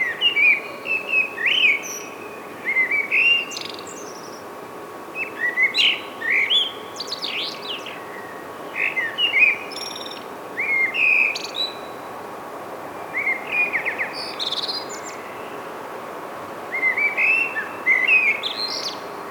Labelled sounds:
Common Blackbird (Turdus merula)
- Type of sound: song